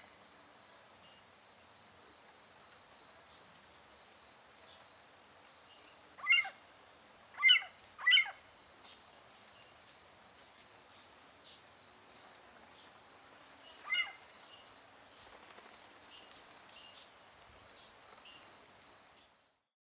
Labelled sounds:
Blue Jay (Cyanocitta cristata)
- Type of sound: call